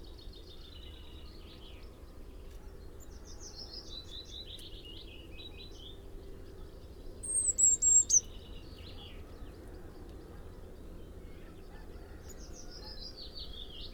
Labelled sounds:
Eurasian Blue Tit (Cyanistes caeruleus)